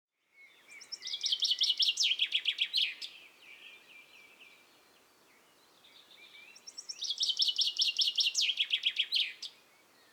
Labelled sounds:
Common Chaffinch (Fringilla coelebs)
- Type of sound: song
- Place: Kolochava, Mizhhirs'kyi district, Zakarpattia Oblast, Ukraine
- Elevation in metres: 1400
- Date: 2023-05-12 07:55